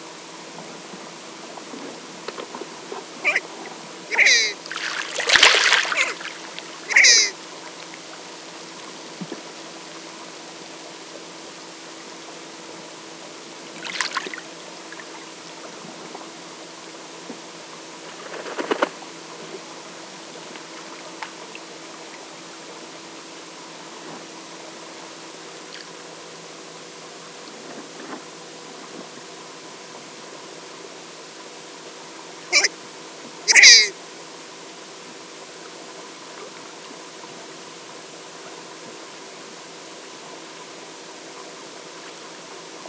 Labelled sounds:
Red-breasted Merganser (Mergus serrator)
- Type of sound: song
- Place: Mjelde, Tromsø, Norway
- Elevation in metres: 0
- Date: 2021-05-01 06:00